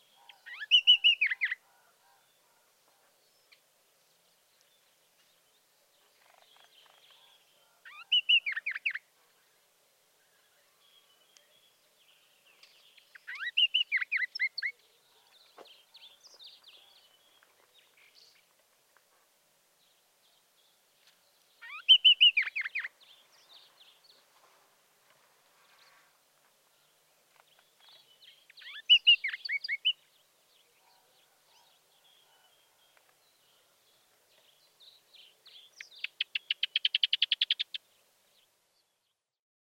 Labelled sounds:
Layard's Warbler (Curruca layardi)
- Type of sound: song